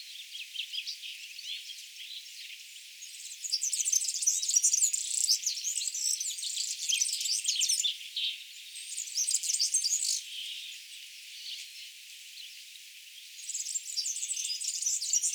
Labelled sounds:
European Serin (Serinus serinus)
- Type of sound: song